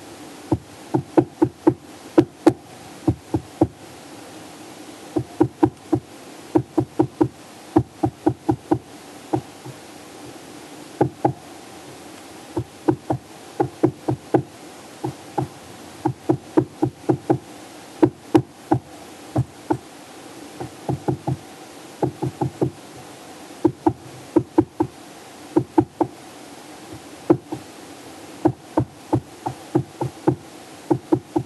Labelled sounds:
Black Woodpecker (Dryocopus martius)
- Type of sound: drumming